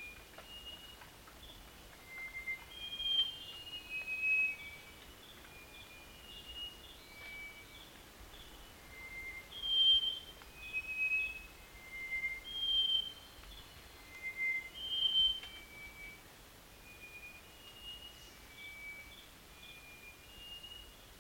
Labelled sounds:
Chestnut-breasted Wren (Cyphorhinus thoracicus)
- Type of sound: song